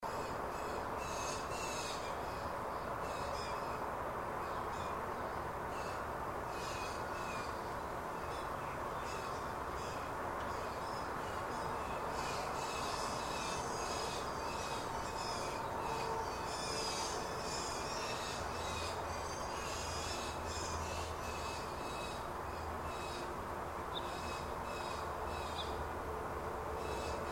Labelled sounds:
Blue Jay (Cyanocitta cristata)
- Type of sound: begging call, call
- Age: juvenile
- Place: Yard, Croton, New York, United States
- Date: 2013-07-05 09:10
- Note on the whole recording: Unseen juvenile possibly begging. Gets better as recording progresses